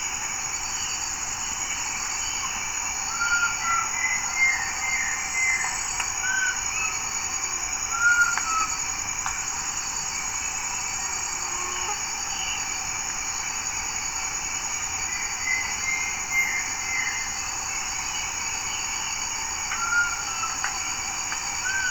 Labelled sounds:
Large-headed Flatbill (Ramphotrigon megacephalum)
- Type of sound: song